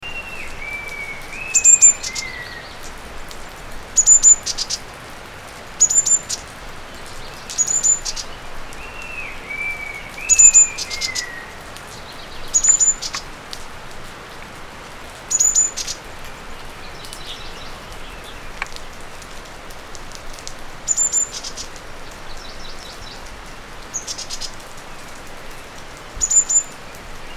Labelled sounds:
Green-backed Tit (Parus monticolus)
- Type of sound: song
- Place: Foping Nature Reserve, Qinling Mountains, Shaanxi, China
- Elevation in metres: 1500
- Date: 2012-05-22 10:30